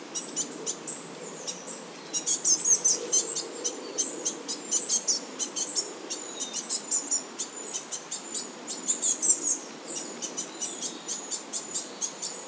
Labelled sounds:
Coal Tit (Periparus ater)